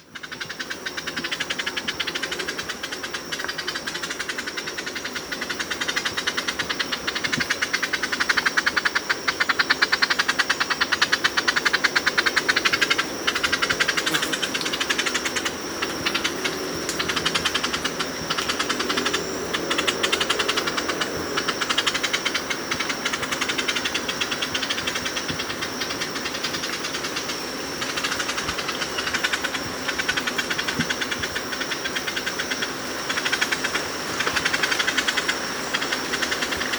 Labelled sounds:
Bar-winged Wood Wren (Henicorhina leucoptera)
- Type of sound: alarm call
- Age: adult
- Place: Alto Nieve, east of Abra Patricia, San Martín, Peru
- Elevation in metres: 2000
- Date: 2022-11-15 11:00